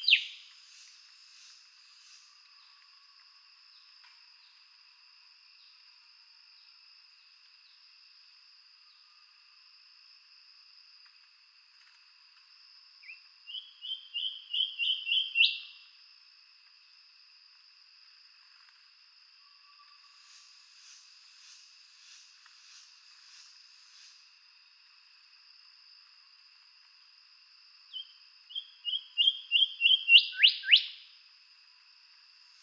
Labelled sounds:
Vogelkop Whistler (Pachycephala meyeri)
- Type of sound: song